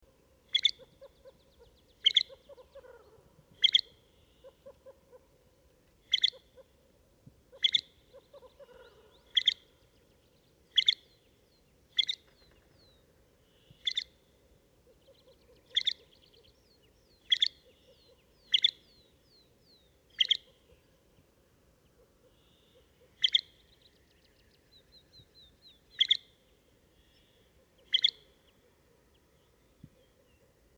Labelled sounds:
Great Grey Shrike (Lanius excubitor)
- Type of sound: song
- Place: Stensjön, Bjuråker, Hälsingland, Sweden
- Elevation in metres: 340
- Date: 2021-05-08 06:20